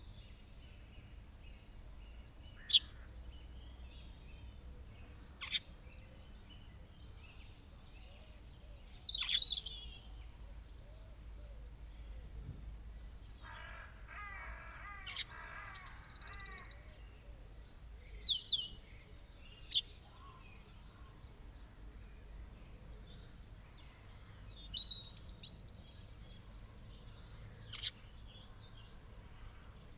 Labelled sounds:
Eurasian Tree Sparrow (Passer montanus)
- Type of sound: call
- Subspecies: montanus
- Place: Ryedale District, (near Helperthorpe), North Yorkshire, England, United Kingdom
- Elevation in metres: 80
- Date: 2020-02-08 07:29